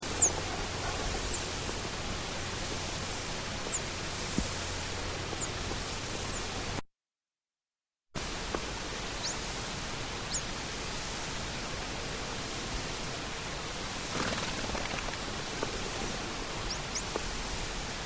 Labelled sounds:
White-winged Diuca Finch (Diuca speculifera)
- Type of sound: call
- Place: La Cumbre, near La Paz, La Paz, Bolivia
- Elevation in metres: 4650
- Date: 1993-11-29 7:00
- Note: Consists of two parts. The 25 seconds in between were removed